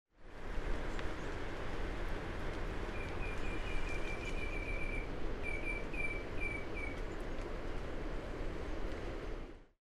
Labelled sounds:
Cajamarca Antpitta (Grallaria cajamarcae)
- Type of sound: song
- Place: Bosque Paja Blanca, Chota, Cajamarca, Peru
- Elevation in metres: 2900
- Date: 2008-08-08 06:35